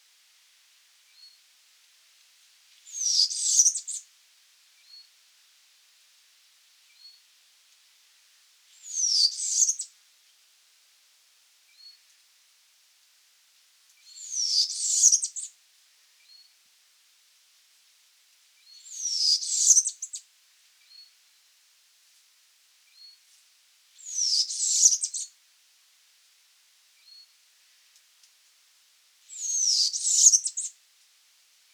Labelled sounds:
Bananaquit (Coereba flaveola)
- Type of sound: song